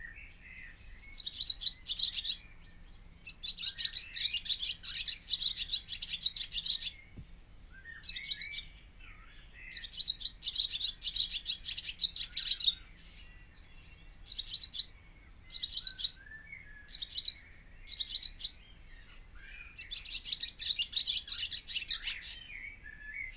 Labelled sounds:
Barn Swallow (Hirundo rustica)
- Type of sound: song
- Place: Ryedale District (near Helperthorpe), North Yorkshire, England, United Kingdom
- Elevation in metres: 80
- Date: 2017-05-31 03:45
- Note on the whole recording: Barn swallow song ... not filtered ... Olympus LS 14 integral mics ... background noise